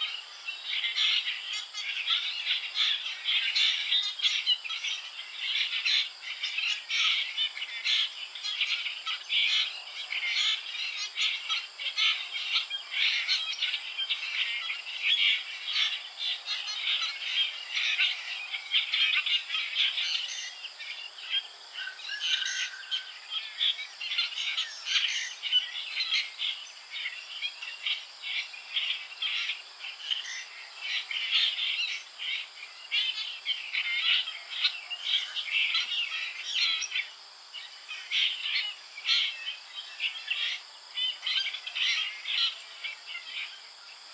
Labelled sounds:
Black Drongo (Dicrurus macrocercus)